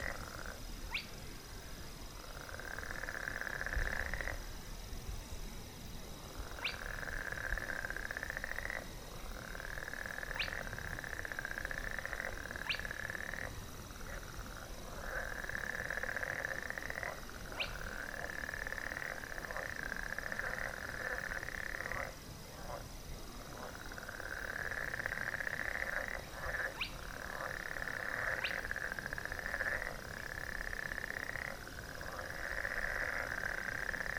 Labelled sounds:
Spotted Crake (Porzana porzana)
- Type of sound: call
- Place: Biebrza Marshes, Biebrza NP, Poland
- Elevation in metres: 100
- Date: 2017-05-15 23:40
- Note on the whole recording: call just after arriving to the breeding area